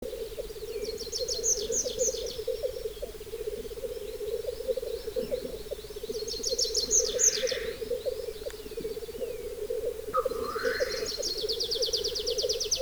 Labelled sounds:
Tree Pipit (Anthus trivialis)
- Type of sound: song
- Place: Abzelilovskiy rayon, Respublika Bashkortostan, Russian Federation
- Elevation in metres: 500
- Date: 2016-05-06 02:30